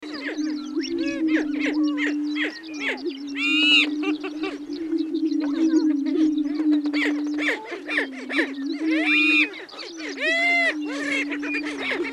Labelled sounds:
Greater Prairie Chicken (Tympanuchus cupido)
- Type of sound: song
- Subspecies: pinnatus
- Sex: male
- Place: Wray, Yuma Co., Colorado, United States
- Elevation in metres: 1100
- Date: 2015-04-18 05:48